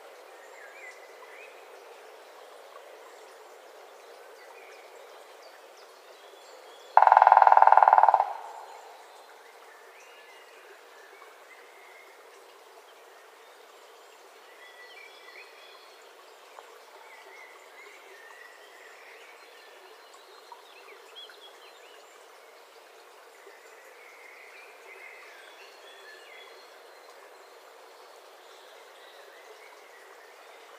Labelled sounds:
Grey-headed Woodpecker (Picus canus)